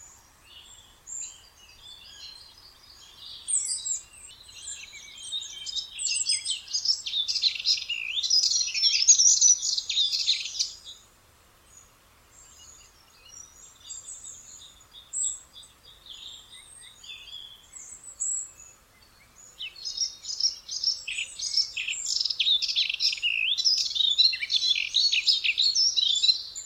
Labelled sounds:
Melodious Warbler (Hippolais polyglotta)
- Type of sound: song